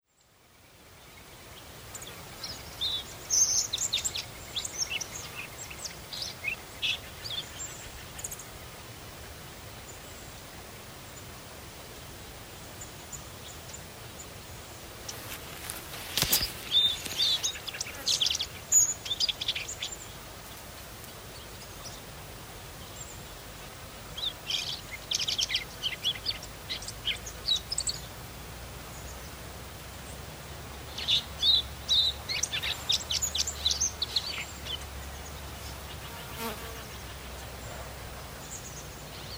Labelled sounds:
Song Sparrow (Melospiza melodia)
- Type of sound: subsong
- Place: Oakland, Alameda County, California, United States
- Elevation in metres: 380
- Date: 2020-08-17 07:00